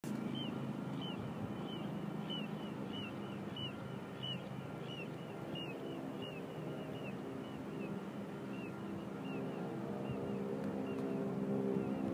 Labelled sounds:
Little Ringed Plover (Charadrius dubius)
- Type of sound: call, flight call
- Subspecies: dubius
- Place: Polcevera mouth - Genova, Città Metropolitana di Genova, Liguria, Italy
- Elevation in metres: 10
- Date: 2017-04-01 12:00
- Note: Courtship display. The bird flew back and forth for about an hour displaying this call together with an ascending "little grebe-like" song. 5 other individuals were displaying in the offing